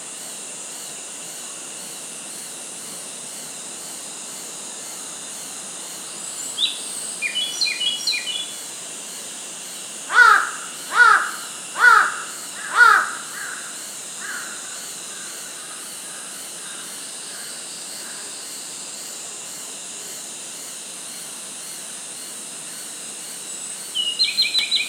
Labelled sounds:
Okinawa Robin (Larvivora namiyei)
- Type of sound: song